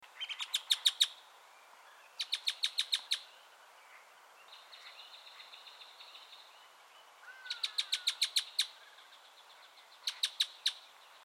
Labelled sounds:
Grey-headed Kingfisher (Halcyon leucocephala)
- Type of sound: call
- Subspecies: leucocephala
- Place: Ecoboma Lodge, Manyara Region, Tanzania
- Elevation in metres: 950
- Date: 2017-11-02 06:22